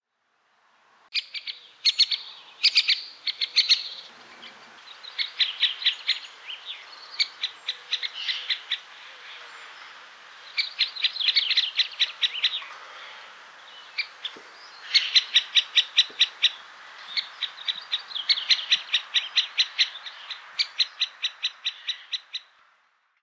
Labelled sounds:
Middle Spotted Woodpecker (Dendrocoptes medius)
- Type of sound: alarm call
- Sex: female, male
- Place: Doetinchem, Doetinchem, Gelderland, Netherlands
- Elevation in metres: 30
- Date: 2018-03-24 08:22